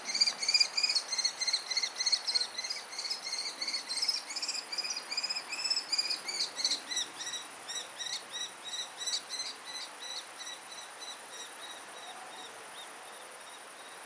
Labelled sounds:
Common Kestrel (Falco tinnunculus)
- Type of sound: alarm call, flight call
- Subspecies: tinnunculus
- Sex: male
- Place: Trilbardou, Seine-et-Marne, Île-de-France, France
- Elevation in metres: 50
- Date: 2019-07-07 20:00
- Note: Male kestrel calling in flight above a field. Background noises: bugs, airplane Distance: >40m Equipment: Tascam DR-100mkIII + Sennheiser ME66/K6 + Rycote Super Softie Edits: -6dB high-pass filter at 1500Hz